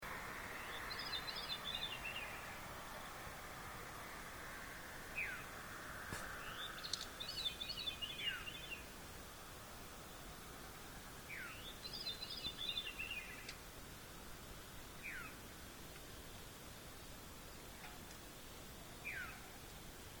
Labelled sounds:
Veery (Catharus fuscescens)
- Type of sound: call, song
- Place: Elk Island National Park, AB, Canada
- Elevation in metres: 750
- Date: 2014-05-24 22:30